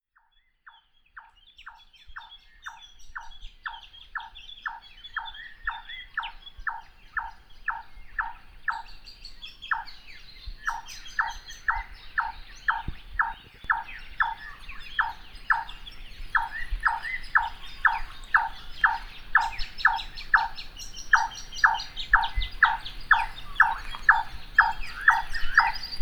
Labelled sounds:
Large-tailed Nightjar (Caprimulgus macrurus)
- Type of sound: song
- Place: Crystal Creek, Townsville City, Queensland, Australia
- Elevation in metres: 50
- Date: 2019-12-07 19:00